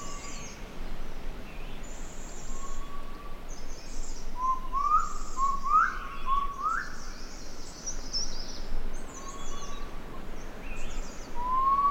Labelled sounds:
Hill Partridge (Arborophila torqueola)